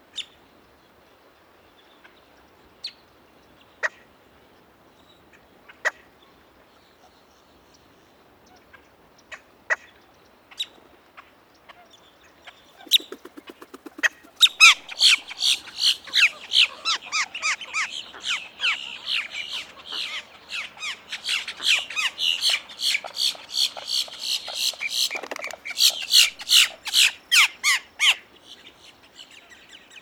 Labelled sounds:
Boat-tailed Grackle (Quiscalus major)